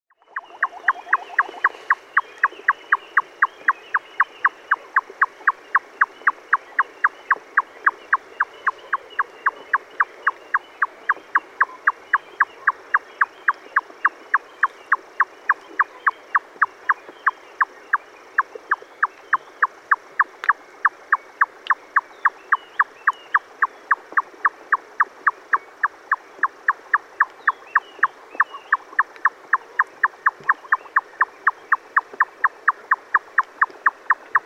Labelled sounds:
Swamp Nightjar (Caprimulgus natalensis)
- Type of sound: call, song
- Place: Mutinondo Wilderness area, Northern Province, Zambia
- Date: 2016-09-13 18:15